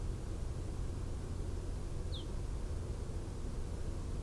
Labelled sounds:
Snow Bunting (Plectrophenax nivalis)
- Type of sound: nocturnal flight call
- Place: Cavan-Monaghan (near Millbrook), Peterborough County, Ontario, Canada
- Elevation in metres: 240
- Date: 2021-11-20 01:00
- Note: Nocturnal flight call recording station. SNBU "pheeew" call